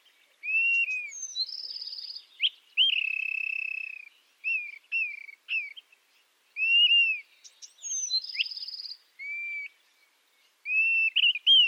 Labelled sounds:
Dusky-capped Flycatcher (Myiarchus tuberculifer)
- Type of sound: dawn song